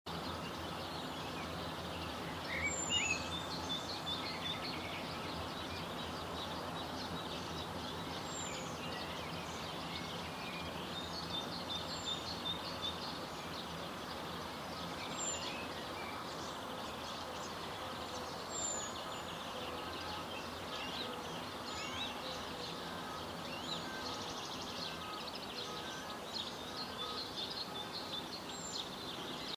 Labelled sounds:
Common Blackbird (Turdus merula)
- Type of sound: alarm call
- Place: parque del alamillo, sevilla, andalucía, Spain
- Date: 2015-04-29
- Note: Reclamo de alarma o contacto, por la zona había una pareja. El hábitat es un gran parque periurbano conectado con el río Guadalquivir. La práctica totalidad de su vegetación es autóptona y dispone además de dos buenas lagunas